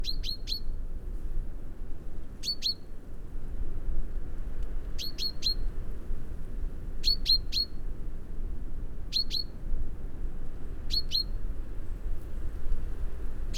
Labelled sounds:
Common Chaffinch (Fringilla coelebs)
- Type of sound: call
- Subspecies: coelebs
- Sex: male
- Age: adult
- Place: Ryedale District (near West Lutton), North Yorkshire, England, United Kingdom
- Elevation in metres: 90
- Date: 2021-02-13 07:46